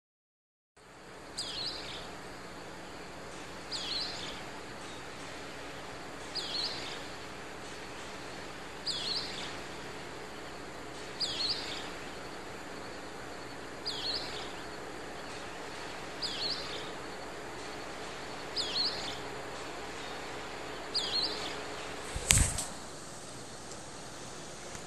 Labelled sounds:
Sulphur-bellied Flycatcher (Myiodynastes luteiventris)
- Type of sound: call
- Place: Tarachi, Arivechi, Sonora, Mexico
- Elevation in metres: 1400
- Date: 2015-07-16 05:30